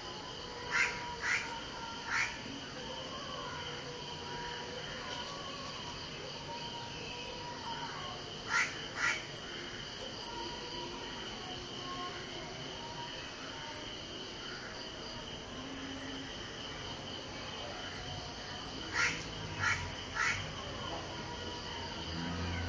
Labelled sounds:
House Crow (Corvus splendens)
- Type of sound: call